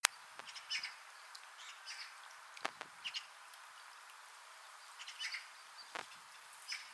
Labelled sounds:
Eurasian Magpie (Pica pica)
- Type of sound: call
- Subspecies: pica
- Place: Puilboreau, La Rochelle, Charente-Maritime, Nouvelle-Aquitaine, France
- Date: 2016-03-26 09:30